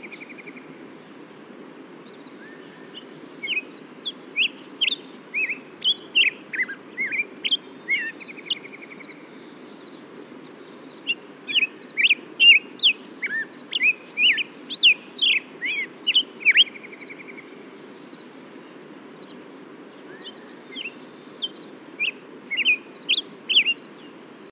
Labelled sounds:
Black-headed Grosbeak (Pheucticus melanocephalus)
- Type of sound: song